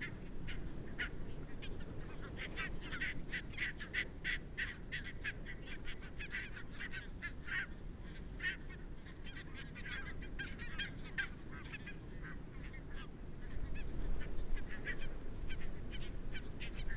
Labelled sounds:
Barnacle Goose (Branta leucopsis)